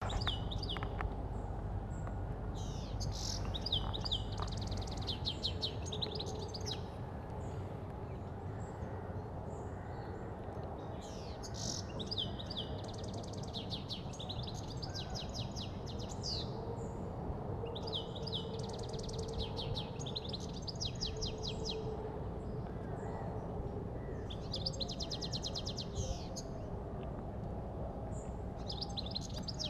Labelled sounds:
European Goldfinch (Carduelis carduelis)
- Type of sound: song
- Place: Mykolaiv, Mykolaivs'kyi district, L'vivs'ka oblast, Ukraine
- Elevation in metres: 280
- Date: 2023-07-12 06:00